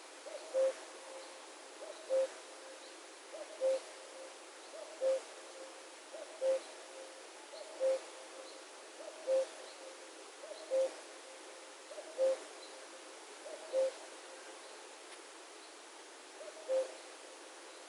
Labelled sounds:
Common Cuckoo (Cuculus canorus)
- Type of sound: song